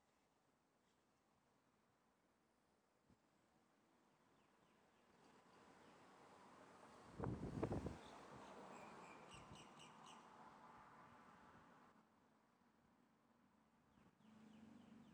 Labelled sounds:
Common Myna (Acridotheres tristis)
- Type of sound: song